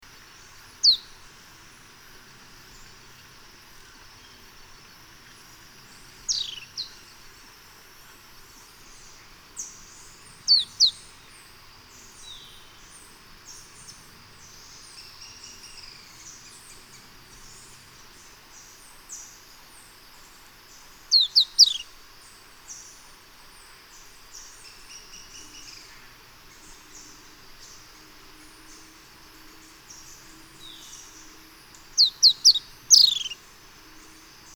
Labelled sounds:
Foothill Elaenia (Myiopagis olallai)
- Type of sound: call
- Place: Wildsumaco, 5km NW Guagua Sumaco, Napo, Ecuador
- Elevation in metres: 1450
- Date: 2011-01-26 15:30
- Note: natural vocalization; from a bird that was part of a very large mixed flock, and exceptionally vocal